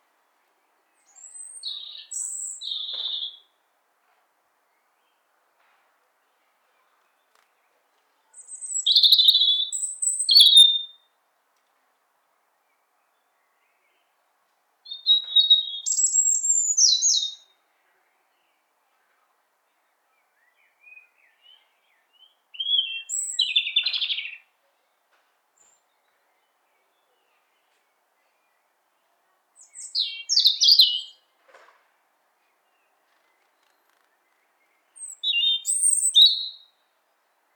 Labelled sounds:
European Robin (Erithacus rubecula)
- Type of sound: song
- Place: Great Britain (near Saint Mellons), Cardiff, Wales, United Kingdom
- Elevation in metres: 10
- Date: 2021-03-15 19:00